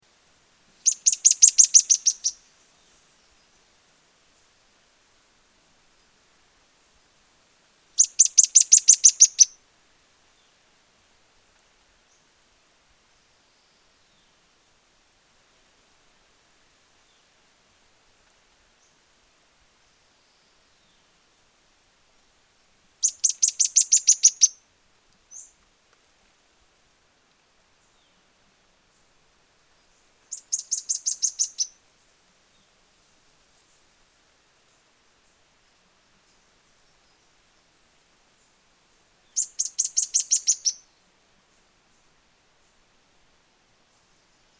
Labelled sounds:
Streaked Xenops (Xenops rutilans)
- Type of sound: song
- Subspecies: heterurus
- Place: Wildsumaco, 5km NW Guagua Sumaco, Napo, Ecuador
- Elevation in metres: 1300
- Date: 2011-01-25 12:40